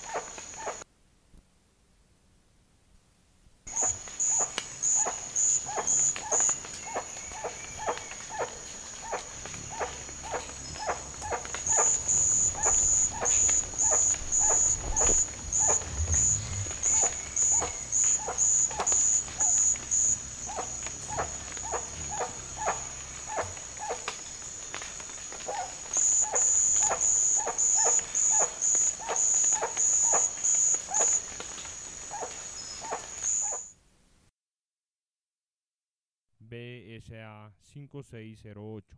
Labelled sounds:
Spix's Guan (Penelope jacquacu)
- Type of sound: call